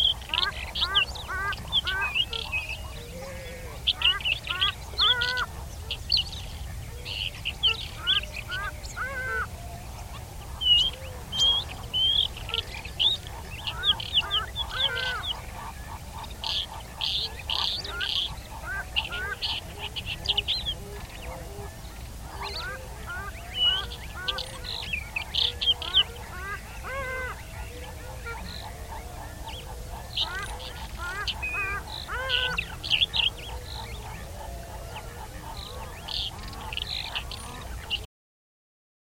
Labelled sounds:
Capped Wheatear (Oenanthe pileata)
- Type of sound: song